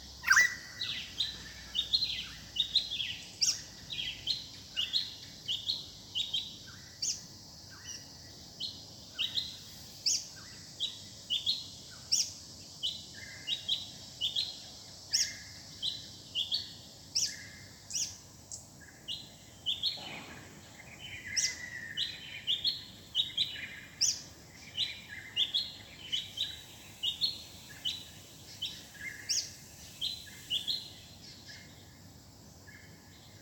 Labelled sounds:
White-throated Honeyeater (Melithreptus albogularis)
- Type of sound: dawn song